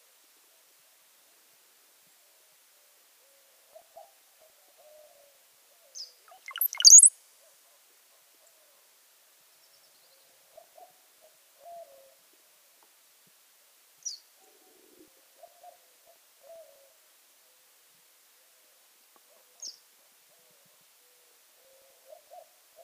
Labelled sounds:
Brown-headed Cowbird (Molothrus ater)
- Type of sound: song